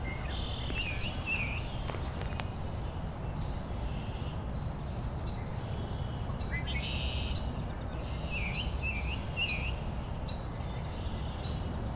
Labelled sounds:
Tufted Titmouse (Baeolophus bicolor)
- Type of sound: aberrant, song, unusual peter peter song
- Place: Ernest Oros Nature Preserve, Avenel, New Jersey, United States
- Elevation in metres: 0
- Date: 2021-04-13 07:30